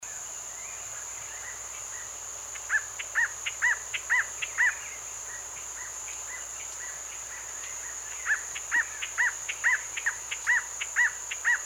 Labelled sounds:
Rio Branco Antbird (Cercomacra carbonaria)
- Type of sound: song
- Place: Roraima. Rio Uraricoera. Ferry on RR-319, Brazil
- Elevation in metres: 70
- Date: 2001-07-10 17:22
- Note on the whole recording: dense riverine vegetation - same birds as in XC319198